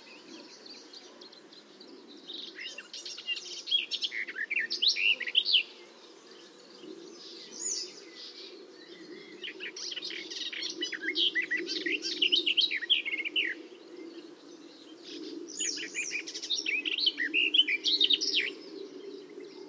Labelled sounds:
Garden Warbler (Sylvia borin)
- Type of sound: song